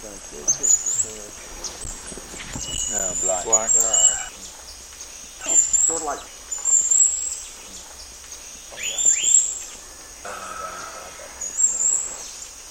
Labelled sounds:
Great Hanging Parrot (Loriculus stigmatus)
- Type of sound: call
- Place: Tapakolintang, Sulawesi (near Kotamobagu/Dumoge Bone), Indonesia
- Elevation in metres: 600
- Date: 2015-09-23 08:30